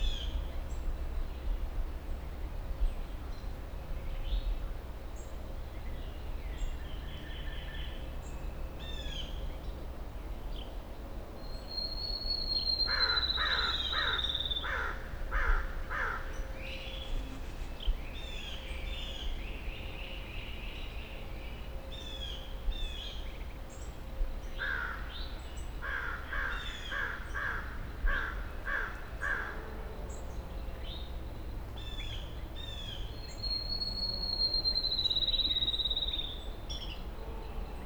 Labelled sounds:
Field Sparrow (Spizella pusilla)
- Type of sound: song
- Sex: male
- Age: adult
- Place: Big Gem Park, Shenandoah Page County, Virginia, United States
- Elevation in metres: 300
- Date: 2023-05-19 11:44